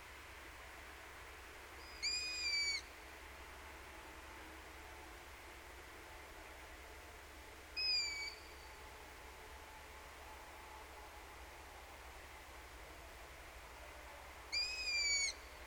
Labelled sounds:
Long-eared Owl (Asio otus)
- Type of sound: call fledglings